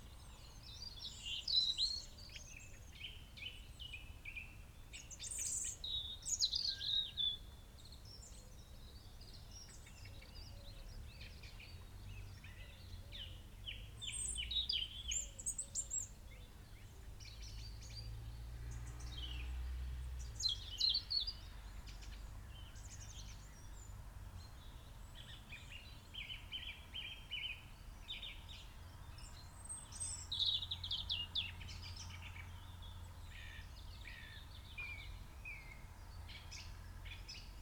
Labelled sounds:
European Robin (Erithacus rubecula)
- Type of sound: song